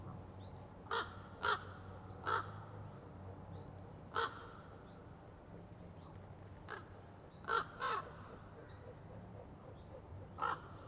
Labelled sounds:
Northern Raven (Corvus corax)
- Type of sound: flight call
- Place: Stil's'ko, Mykolaivs'kyi district, Lviv Oblast, Ukraine
- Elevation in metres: 320
- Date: 2023-09-06 10:00